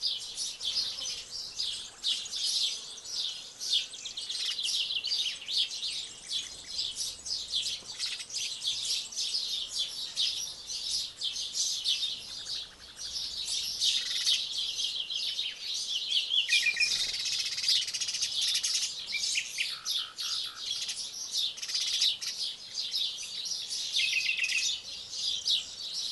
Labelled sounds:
House Sparrow (Passer domesticus)